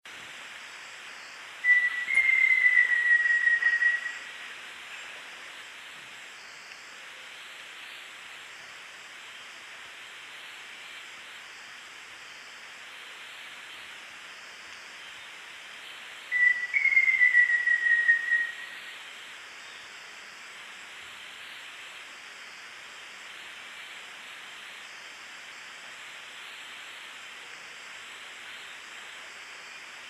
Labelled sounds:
Black-faced Antthrush (Formicarius analis)
- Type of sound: song
- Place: Igarapé do Limão, Ilha do Curuá, Arquipélago do Bailique, Macapá, Amapá, Brazil
- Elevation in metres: 30
- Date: 1996-11-14 8:30